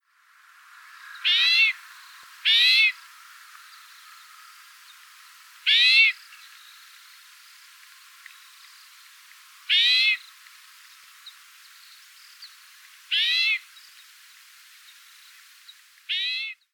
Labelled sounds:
Cape Longclaw (Macronyx capensis)
- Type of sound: call
- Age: adult
- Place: City of Matlosana, Southern DC, North West, South Africa
- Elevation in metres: 1400
- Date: 2020-03-01 16:00
- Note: Calling from wire perch